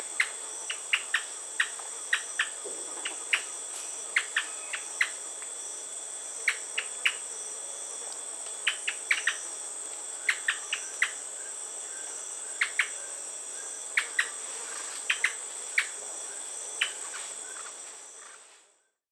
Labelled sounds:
Rusty-fronted Tody-Flycatcher (Poecilotriccus latirostris)
- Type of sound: call
- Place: Atalaia do Norte, State of Amazonas, Brazil
- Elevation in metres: 80
- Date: 2019-01-15 09:30